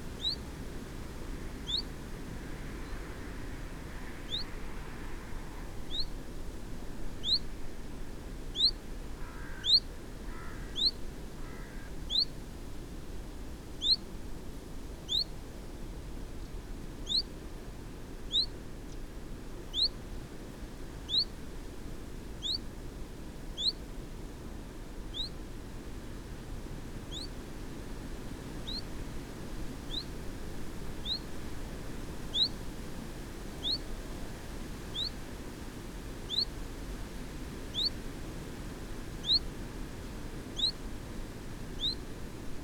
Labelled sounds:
Common Chiffchaff (Phylloscopus collybita)
- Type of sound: call